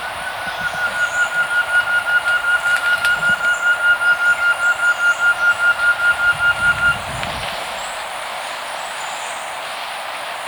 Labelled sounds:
Shining Flycatcher (Myiagra alecto)
- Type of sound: song
- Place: Lake Tolire Besar, Ternate, Indonesia
- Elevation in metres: 30
- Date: 1997-07-27
- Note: Filtered out some wind noise